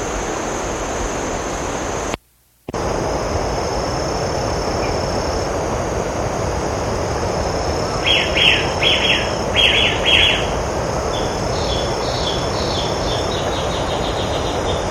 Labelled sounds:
Yungas Manakin (Chiroxiphia boliviana)
- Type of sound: calling at lek
- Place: Cock-of-the-Rock Lodge, San Pedro, Pilcopata Road, Dpto. Cusco, Peru
- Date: 2008-02-18